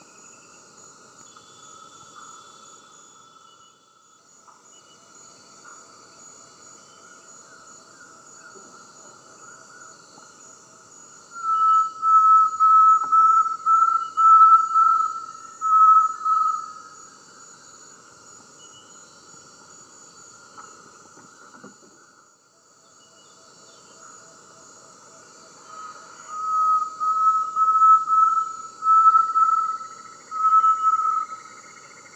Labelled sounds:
Great Tinamou (Tinamus major)
- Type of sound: song